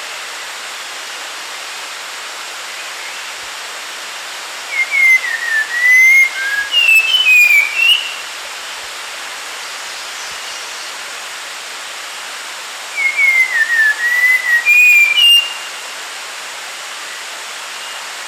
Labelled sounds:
Spot-winged Thrush (Geokichla spiloptera)
- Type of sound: song